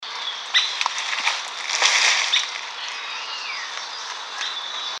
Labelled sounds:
Eurasian Three-toed Woodpecker (Picoides tridactylus)
- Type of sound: call
- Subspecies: funebris
- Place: Wawu Shan (entrance road), Sichuan, China
- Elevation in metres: 1600
- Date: 2006-05-01 09:30